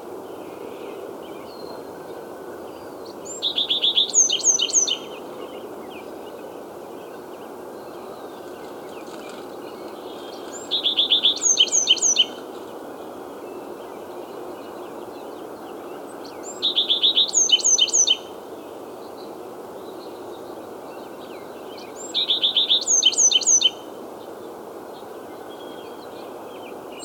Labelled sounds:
Bewick's Wren (Thryomanes bewickii)
- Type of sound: song